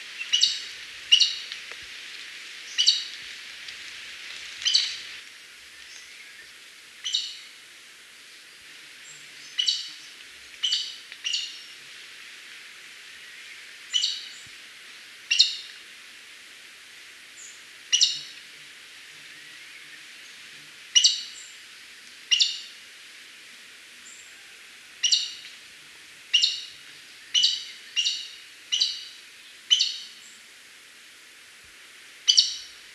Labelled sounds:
Black-necked Aracari (Pteroglossus aracari)
- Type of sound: call